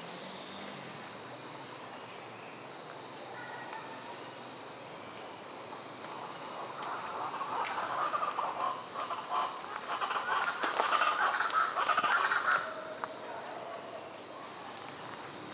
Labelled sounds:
Speckled Chachalaca (Ortalis guttata)